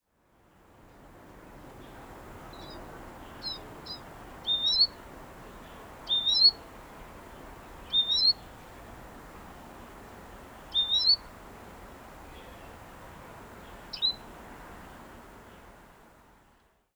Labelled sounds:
Eurasian Siskin (Spinus spinus)
- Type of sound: call
- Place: Sheshan National Forest Park, Shanghai, China
- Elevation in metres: 30
- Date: 2024-02-08 14:15